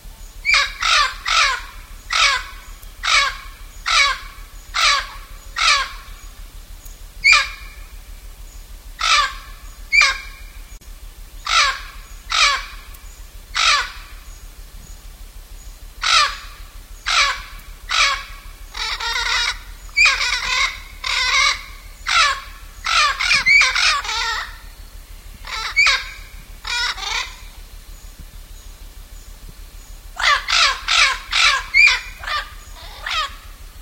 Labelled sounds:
Turquoise-fronted Amazon (Amazona aestiva)
- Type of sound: call